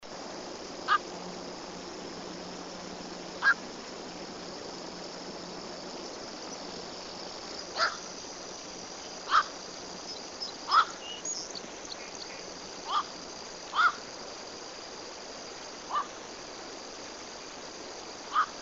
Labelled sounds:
Black-crowned Night Heron (Nycticorax nycticorax)
- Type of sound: call
- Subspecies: hoactli
- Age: juvenile
- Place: Kingston Steam Plant, Roane co, Tennessee, United States
- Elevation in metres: 125
- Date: 2009-06-14
- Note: juvenile bird in flight